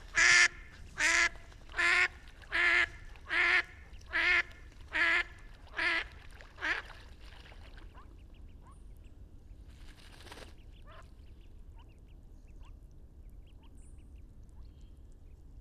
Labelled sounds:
Mexican Duck (Anas diazi)
- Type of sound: alarm call
- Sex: female
- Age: adult
- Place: Toluca de Lerdo, Toluca, Estado de México, Mexico
- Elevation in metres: 2700
- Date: 2020-10-29 08:30
- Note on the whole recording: wildtronics mono amplified Tascam Dr05 audacity normalized -10db aufilter for low noise a female with 4 young chicks, (still in down feathers) and two dogs show up, so she alarmes and after that makes soft call, which I guess are collision calls